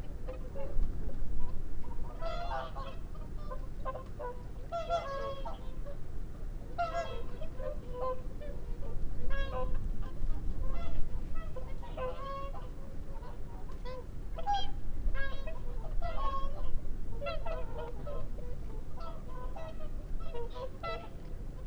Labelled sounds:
Whooper Swan (Cygnus cygnus)